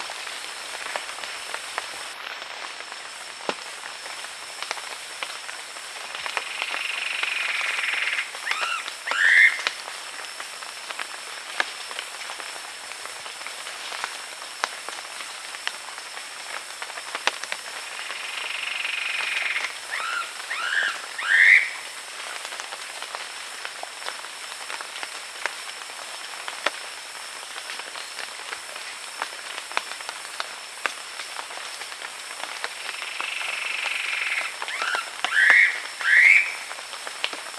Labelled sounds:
Cryptic Treehunter (Cichlocolaptes mazarbarnetti)